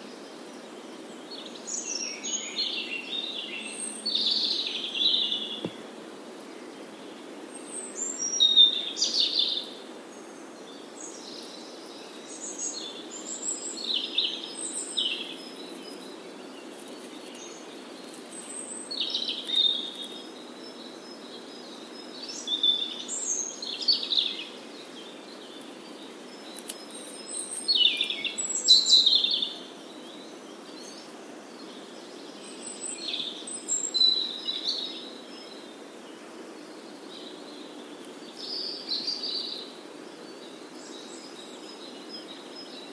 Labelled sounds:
European Robin (Erithacus rubecula)
- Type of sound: song